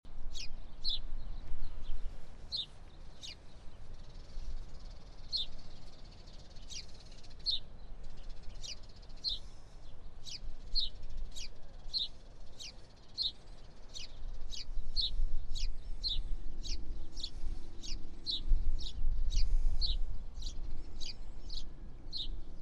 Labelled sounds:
House Sparrow (Passer domesticus)
- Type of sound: call
- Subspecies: tingitanus
- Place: Oued Massa, Morocco
- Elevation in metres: 20
- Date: 2017-03-15 13:30